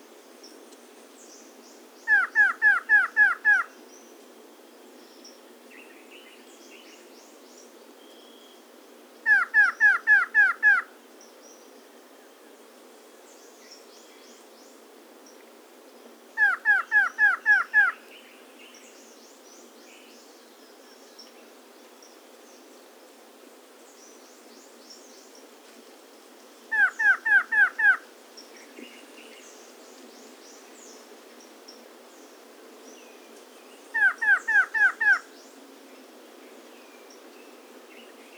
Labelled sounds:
Variable Antshrike (Thamnophilus caerulescens)